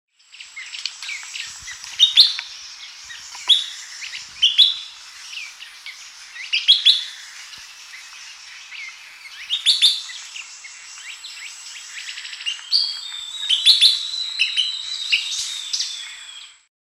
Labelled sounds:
Chestnut-rumped Woodcreeper (Xiphorhynchus pardalotus)
- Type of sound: call
- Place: Lower Rio Caura area, Bolivar, Venezuela
- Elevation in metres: 50
- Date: 1993-10-30
- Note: ID certainty 80%. (Archiv. tape 5 side A track 30 seq. E)